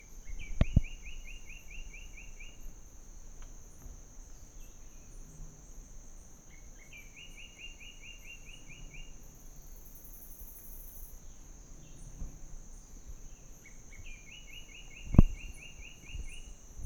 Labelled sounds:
Trilling Gnatwren (Ramphocaenus melanurus)
- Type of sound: song
- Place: Reserva Río Claro, Colombia
- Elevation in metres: 320
- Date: 2018-09-08 08:15
- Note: Bird not seen, only recorded. Possibly a Long-billed Gnatwren (Ramphocaenus melanurus) but with no certitude. Also reminiscent of Yellow-browed Shrike-Vireo (Vireolanius eximius)